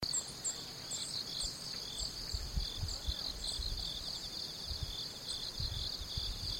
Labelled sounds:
Eurasian Nuthatch (Sitta europaea)
- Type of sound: flight call
- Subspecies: amurensis
- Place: Yesan-gun, Chungcheongnam-do, South Korea
- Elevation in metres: 220
- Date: 2014-09-09 09:30